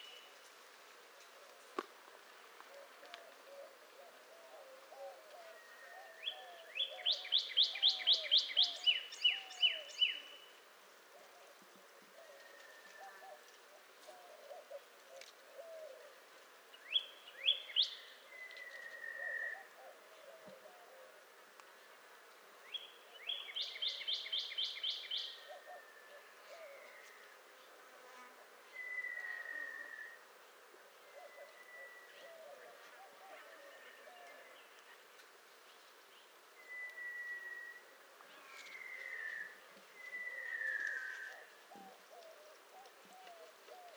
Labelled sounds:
Montezuma Quail (Cyrtonyx montezumae)
- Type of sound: duet